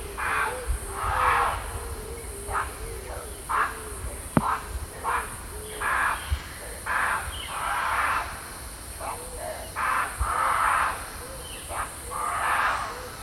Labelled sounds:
Buff-headed Coucal (Centropus milo)
- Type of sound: call